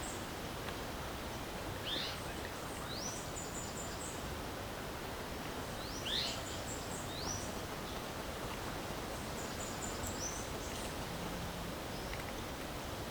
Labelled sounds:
Lesser Kiskadee (Philohydor lictor)
- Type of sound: Song?